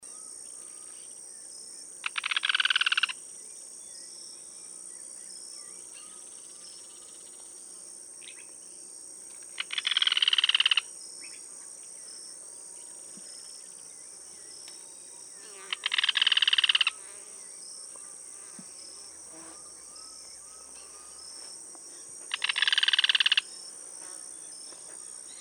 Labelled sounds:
Yellow-chinned Spinetail (Certhiaxis cinnamomeus)
- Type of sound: song
- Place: Miranda, MS. Refúgio da Ilha, Brazil
- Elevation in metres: 110
- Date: 2013-10-11 17:10
- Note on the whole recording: in wet area beside levée with pasture on both sides